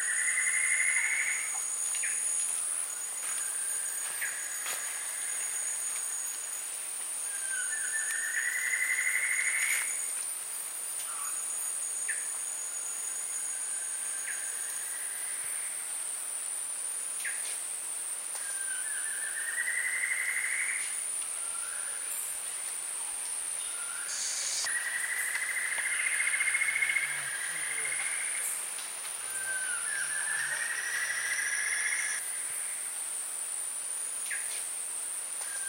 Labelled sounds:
Common Paradise Kingfisher (Tanysiptera galatea)
- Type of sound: song